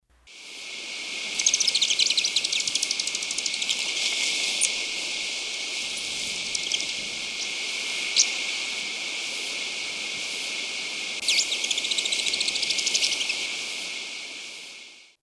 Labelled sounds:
Ecuadorian Hillstar (Oreotrochilus chimborazo)
- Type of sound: call, chase calls
- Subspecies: jamesonii
- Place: Cotopaxi: Laguna de Limpiopungo, Ecuador
- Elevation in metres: 3850